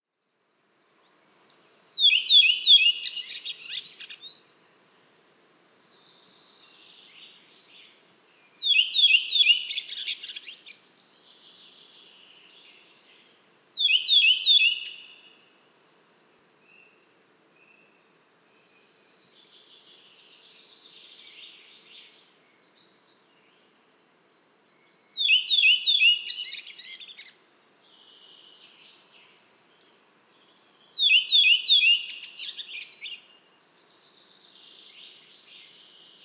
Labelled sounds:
Redwing (Turdus iliacus)
- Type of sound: song
- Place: Norum, Robertsfors Ö, Robertsfors Municipality, Västerbottens län, Sweden
- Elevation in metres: 0
- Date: 2022-06-22 20:00